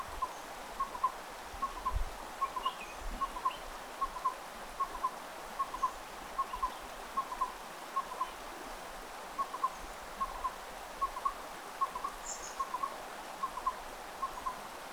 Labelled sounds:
Moustached Barbet (Psilopogon incognitus)
- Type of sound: call
- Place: 2nd Viewpoint Tat Mok National Park Phetchabun, Thailand
- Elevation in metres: 600
- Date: 2020-01-16 12:00
- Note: No modifications. Mixed forest and secondary growth including bamboo. Clear sunny day